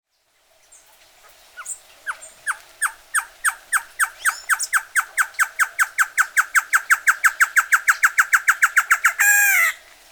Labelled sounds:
Great Antshrike (Taraba major)
- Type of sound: song
- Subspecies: stagurus
- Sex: male
- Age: adult
- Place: Lençóis, Lençóis, Bahia, Brazil
- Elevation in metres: 360
- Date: 2020-06-23 13:00